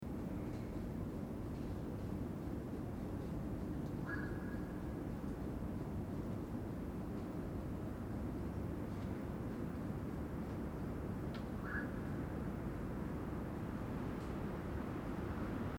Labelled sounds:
Black-crowned Night Heron (Nycticorax nycticorax)
- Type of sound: call, nocturnal flight call
- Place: Beijing, Bei Jing Shi, China
- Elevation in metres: 50
- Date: 2022-05-21 01:30